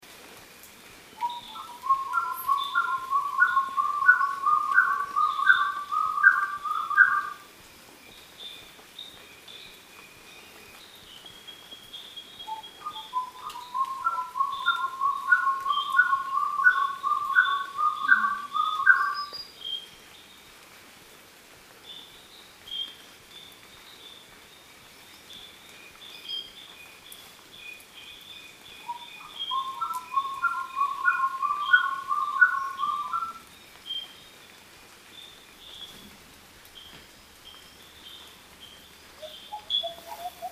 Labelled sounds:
Lyre-tailed Nightjar (Uropsalis lyra)
- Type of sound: song
- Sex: male
- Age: adult
- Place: Mindo, Pichincha, Ecuador
- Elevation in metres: 2050
- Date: 2020-02-20 19:00